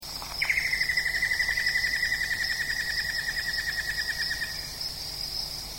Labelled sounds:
Giant Antshrike (Batara cinerea)
- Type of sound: song
- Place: Parque do Zizo, Sao Paulo State, Brazil
- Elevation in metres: 630
- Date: 2005-11-29 19:30